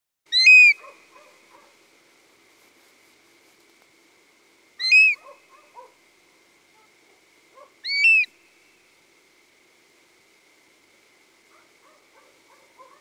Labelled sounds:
Eurasian Stone-curlew (Burhinus oedicnemus)
- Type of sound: call
- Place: Csősz, Abai, Fejér, Hungary
- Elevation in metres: 100
- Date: 2005-08-12 22:30